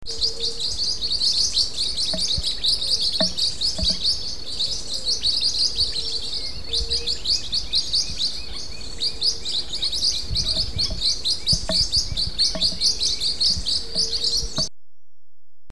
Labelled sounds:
Cobalt-rumped Parrotlet (Forpus xanthopterygius)
- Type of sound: call
- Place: Fazenda Colorado, Londrina - PR, Brazil
- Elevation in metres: 600
- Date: 2010-08-26 8:47
- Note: Group of birds perched